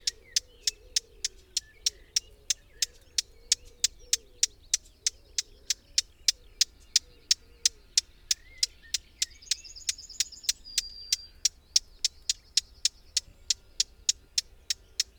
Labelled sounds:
Lesser Whitethroat (Curruca curruca)
- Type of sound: call
- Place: Ryedale District (near West Lutton), North Yorkshire, England, United Kingdom
- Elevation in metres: 100
- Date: 2016-06-14 08:00